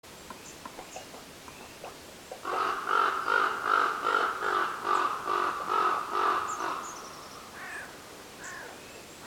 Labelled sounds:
Northern Raven (Corvus corax)
- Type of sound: call
- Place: Zvenigovskiy rayon, Respublika Mariy El, Russian Federation
- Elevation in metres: 80
- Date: 2015-03-15 08:00